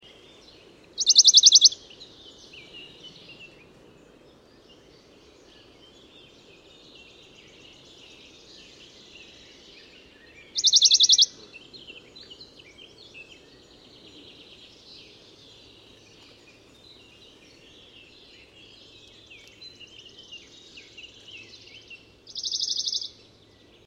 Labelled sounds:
Western Bonelli's Warbler (Phylloscopus bonelli)
- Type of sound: song
- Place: Rheden, Rheden, Gelderland, Netherlands
- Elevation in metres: 100
- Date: 2012-06-16 07:30